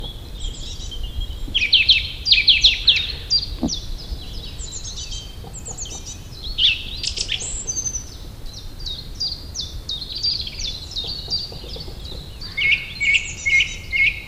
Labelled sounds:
Song Thrush (Turdus philomelos)
- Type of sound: song
- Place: Biscarrosse, Landes, Aquitaine, France
- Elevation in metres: 20
- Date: 2015-04-02 10:00
- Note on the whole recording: Bird singing perched high in tall tree above the water between two lakes. Another Song Thrush was singing on the adjacent territory, and can be heard in the background. Breeding plumage and upright posture while singing